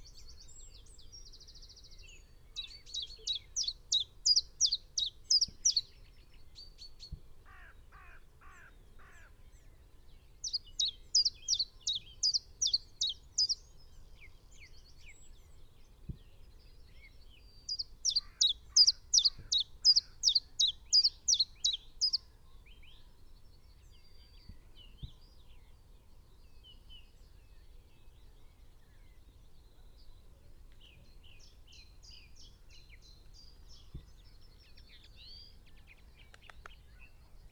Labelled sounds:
Common Chiffchaff (Phylloscopus collybita)
- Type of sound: song
- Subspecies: collybita
- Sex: male
- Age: adult
- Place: Ryedale District (near West Lutton), North Yorkshire, England, United Kingdom
- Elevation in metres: 80
- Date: 2023-04-08 08:08